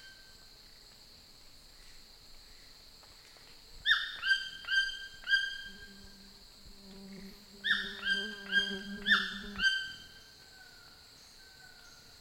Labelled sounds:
White-throated Toucan (Ramphastos tucanus)